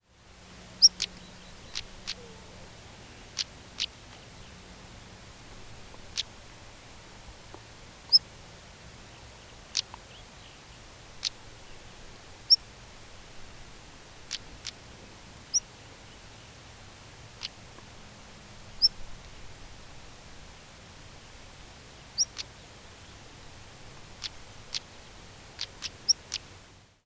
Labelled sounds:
European Stonechat (Saxicola rubicola)
- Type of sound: Alarm call
- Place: Trendlebere Down, Dartmoor, Devon, United Kingdom
- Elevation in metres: 135
- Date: 2012-05-13